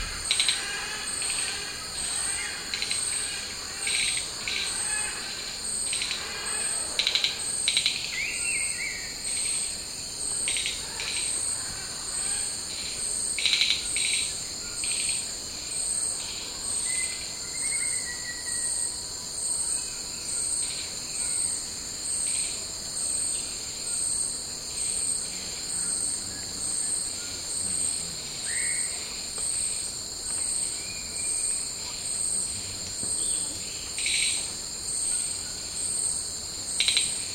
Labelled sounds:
Lawrence's Thrush (Turdus lawrencii)